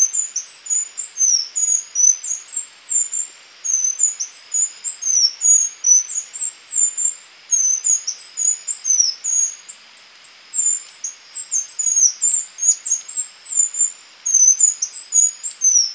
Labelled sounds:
Sooty-faced Finch (Arremon crassirostris)
- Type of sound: song